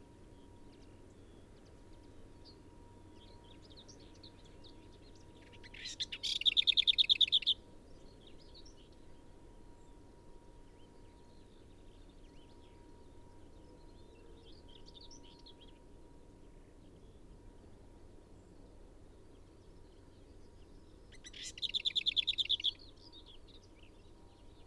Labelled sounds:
Lesser Whitethroat (Curruca curruca)
- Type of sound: song